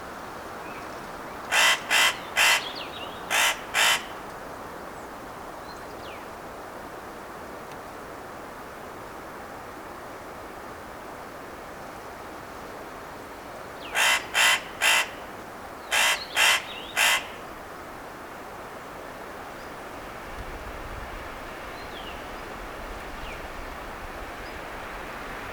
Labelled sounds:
Spotted Nutcracker (Nucifraga caryocatactes)